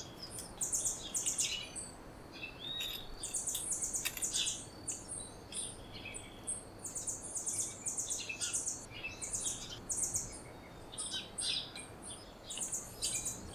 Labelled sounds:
Glittering-throated Emerald (Chionomesa fimbriata)
- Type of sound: song